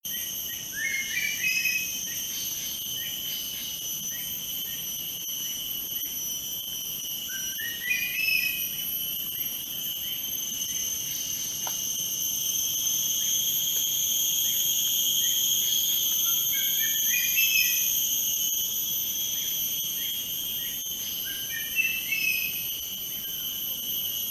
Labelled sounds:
Changeable Hawk-Eagle (Nisaetus cirrhatus)
- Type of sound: call
- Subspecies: limnaeetus
- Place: Ayer Hitam Forest Reserve, Puchong, Selangor, Malaysia
- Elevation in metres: 50
- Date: 2021-04-19 10:30